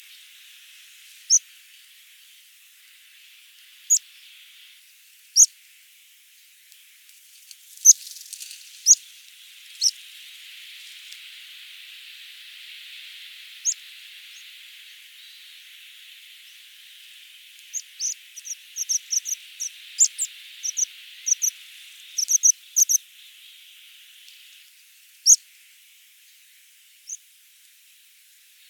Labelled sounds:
Water Pipit (Anthus spinoletta)
- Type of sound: call, flight call
- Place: Hyères, Var, Provence-Alpes-Côte d'Azur, France
- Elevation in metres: 0
- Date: 2017-03-17 06:30